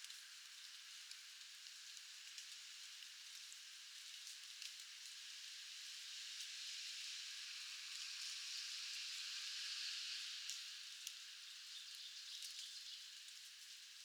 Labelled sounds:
Ovenbird (Seiurus aurocapilla)
- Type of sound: song